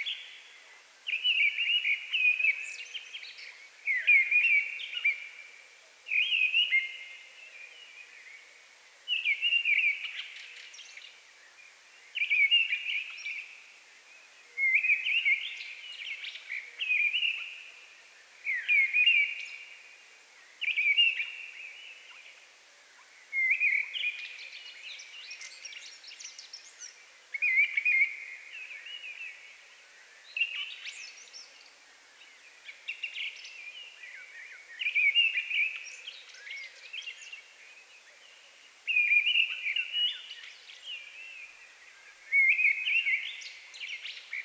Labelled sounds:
Mistle Thrush (Turdus viscivorus)
- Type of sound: song